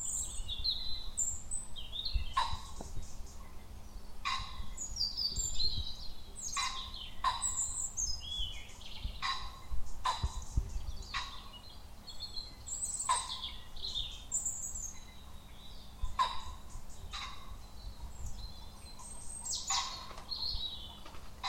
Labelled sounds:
Common Pheasant (Phasianus colchicus)